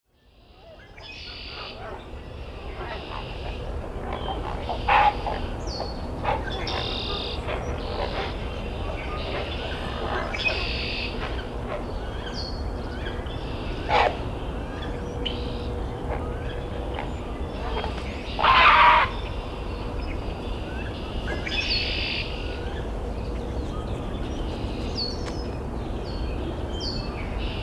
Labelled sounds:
Great Blue Heron (Ardea herodias)
- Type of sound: call
- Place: Wayland, Middlesex County, Massachusetts, United States
- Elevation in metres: 40
- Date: 2016-04-13 08:30
- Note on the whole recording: Habitat: Open marsh with heron nests in live white pines; one pair occupying dead tree in marsh. Possibly five nests, eight herons counted. Behavior: One pair incubating. Other pairs nest building and interacting. Plumage: Adult plumage. Background noise: Aircraft, auto traffic, leaf blower, wind. Recorder: Fostex FR-2LE CF Format: WAV (.BWV), sampling rate 48 kHz, bit depth 24 Microphones: Rode NTG-4+ super-cardioid short shotgun X 2 (stereo pair) Accessories: DSLR frame, blimps with fur, monitoring headphones